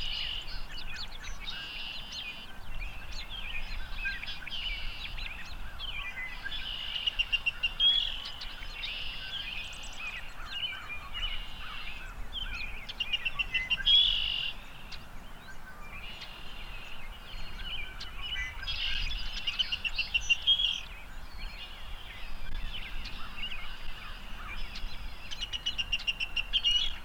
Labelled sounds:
Virginia Rail (Rallus limicola)
- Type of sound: call